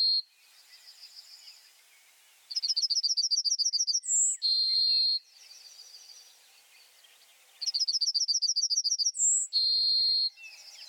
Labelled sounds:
Yellowhammer (Emberiza citrinella)
- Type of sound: song